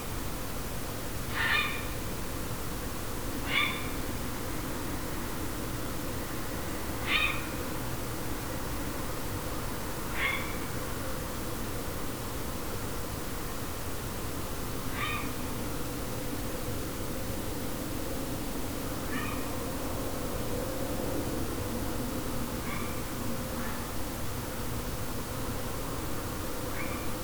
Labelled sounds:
Grey Heron (Ardea cinerea)
- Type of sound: nocturnal flight call